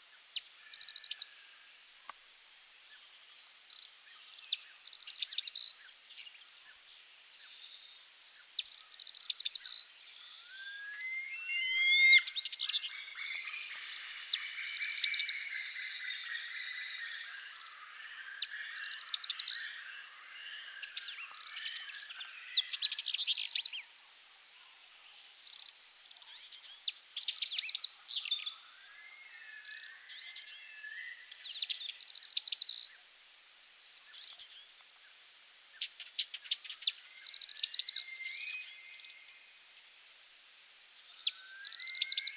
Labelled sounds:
Brown Accentor (Prunella fulvescens)
- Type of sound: song